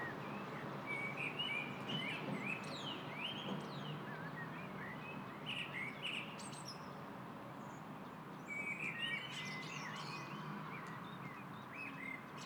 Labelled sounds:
Common Blackbird (Turdus merula)
- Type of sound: song